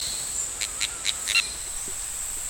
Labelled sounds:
Black-tailed Tityra (Tityra cayana)
- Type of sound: call
- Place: Caño Colorado, Monagas 0 -, Venezuela
- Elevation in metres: 20
- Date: 1994-11-06 09:00